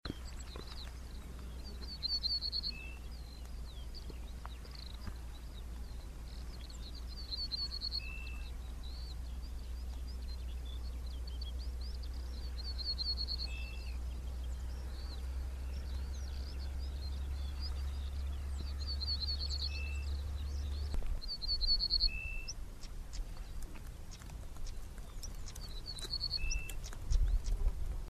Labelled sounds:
Ortolan Bunting (Emberiza hortulana)
- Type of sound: song
- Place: Pitões das Junias, Montalegre, Vila Real, Portugal
- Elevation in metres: 1100
- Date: 2018-07-08 16:26